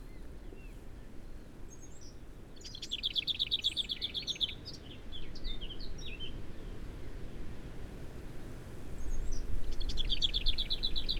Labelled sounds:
Lesser Whitethroat (Curruca curruca)
- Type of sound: song
- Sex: male
- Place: Ryedale District (near West Heslerton), North Yorkshire, England, United Kingdom
- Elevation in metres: 170
- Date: 2015-05-28 06:48
- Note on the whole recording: Lesser whitethroat song ... not filtered ... parabolic ... windy